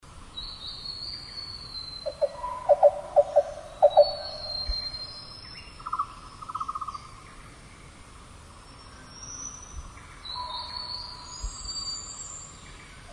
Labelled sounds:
Black-banded Barbet (Psilopogon javensis)
- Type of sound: call
- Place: Ijen, East Java, Indonesia
- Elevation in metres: 1200
- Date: 2009-11-12 05:59